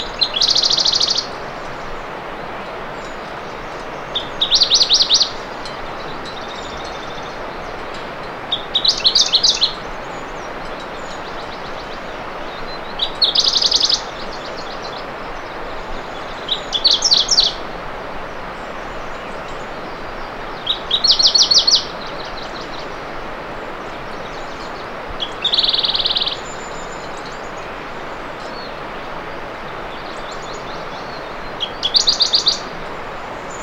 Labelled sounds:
Grey-crowned Warbler (Phylloscopus tephrocephalus)
- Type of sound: song